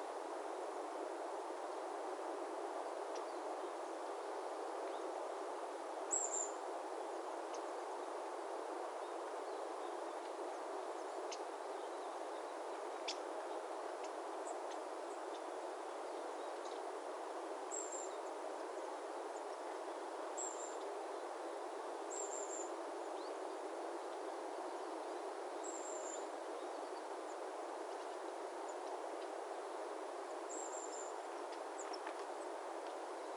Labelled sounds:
Long-tailed Tit (Aegithalos caudatus)